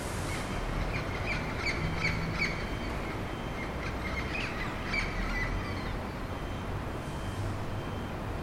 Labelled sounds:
Orange-winged Amazon (Amazona amazonica)
- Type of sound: call
- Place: Botafogo, Rio de Janeiro, Brazil
- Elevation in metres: 20
- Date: 2017-06-25 07:30
- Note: Two birds perched on the roof of a building